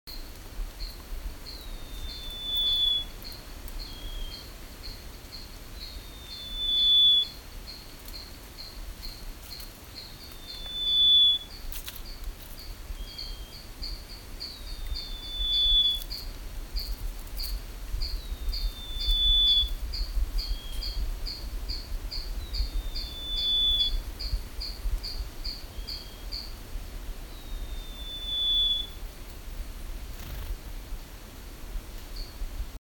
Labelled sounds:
Crossley's Vanga (Mystacornis crossleyi)
- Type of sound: duet, song
- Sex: female, male
- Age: adult
- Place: Vohiparara Section, Ranomafana National Park, Madagascar
- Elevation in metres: 1100
- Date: 2021-01-13 10:50
- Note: Quieter calls by female. Recorded with an iPhone 6s